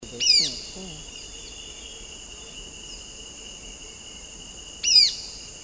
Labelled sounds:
Naked-faced Barbet (Gymnobucco calvus)
- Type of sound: call
- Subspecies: calvus
- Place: Kakum National Park, Ghana
- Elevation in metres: 100
- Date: 2010-03-02
- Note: The typical call heard most often in forest situations. Recorded from the canopy walkway